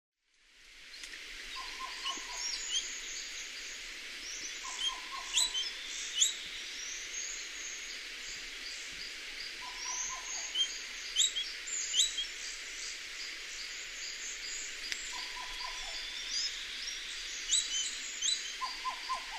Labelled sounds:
Velvet Asity (Philepitta castanea)
- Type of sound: call
- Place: Ranomafana National Park, Fianarantsoa, Madagascar
- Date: 2012-10-21 08:00